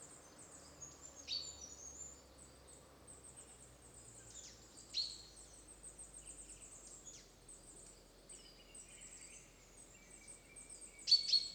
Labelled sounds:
Common Chaffinch (Fringilla coelebs)
- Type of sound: call